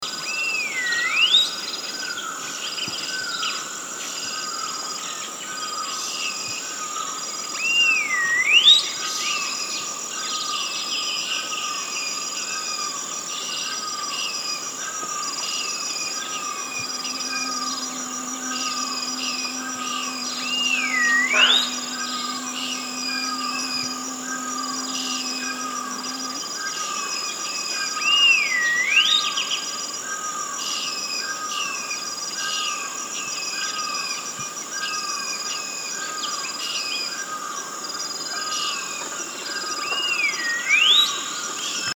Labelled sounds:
Blue-winged Laughingthrush (Trochalopteron squamatum)
- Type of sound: song
- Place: Mishmi Hills, nr Tawarigaon (1), Arunachal Pradesh, India
- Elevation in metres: 900
- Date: 2013-04-13 11:16